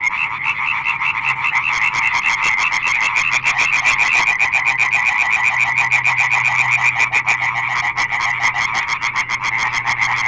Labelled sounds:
Hyla intermedia
- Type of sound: advertisement call
- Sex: male
- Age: adult
- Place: strada per Lazzaretto (molo T) (near Muggia), Provincia di Trieste, Friuli-Venezia Giulia, Italy
- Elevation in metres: 0
- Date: 2002-05-06 22:00